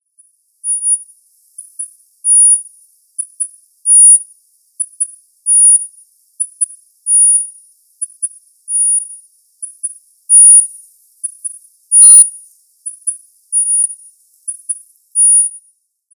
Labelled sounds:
Bornean Stubtail (Urosphena whiteheadi)
- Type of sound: song
- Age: adult
- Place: Kiau Gap Viewpoint, Kinabalu Park, Sabah, Borneo, Malaysia
- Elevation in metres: 1800
- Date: 2023-11-03 08:30